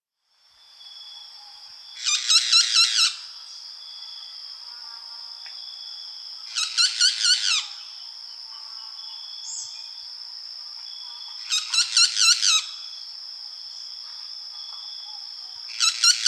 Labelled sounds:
Boat-billed Flycatcher (Megarynchus pitangua)
- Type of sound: call
- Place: Nirgua area, San Felipe, Venezuela
- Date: 2007-08-16 07:00
- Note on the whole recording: ID certainty 100%. (Archiv. tape 511 side A track 144 seq. A)